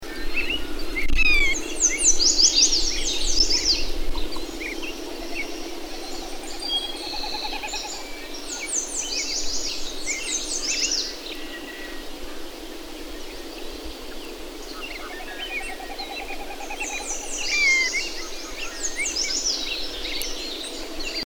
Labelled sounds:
Willet (Tringa semipalmata)
- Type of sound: call
- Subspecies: inornata
- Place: 3 km south of Fishing Lake, SK, Canada
- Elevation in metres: 550
- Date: 2013-05-28 10:59